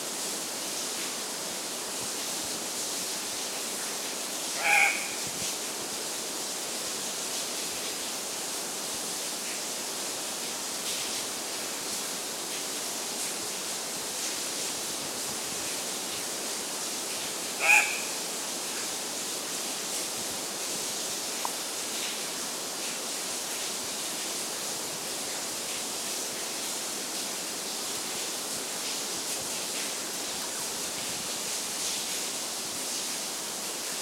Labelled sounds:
Andean Cock-of-the-rock (Rupicola peruvianus)
- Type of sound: call